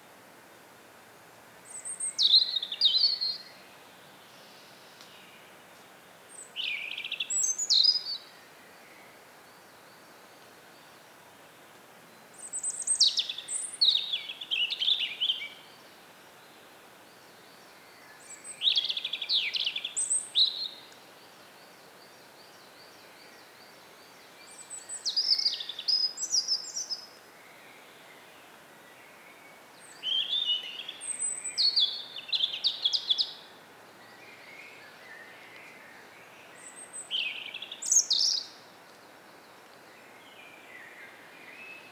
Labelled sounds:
European Robin (Erithacus rubecula)
- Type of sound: song